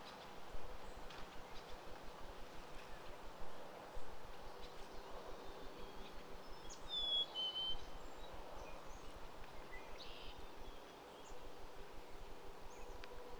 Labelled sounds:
Black-capped Chickadee (Poecile atricapillus)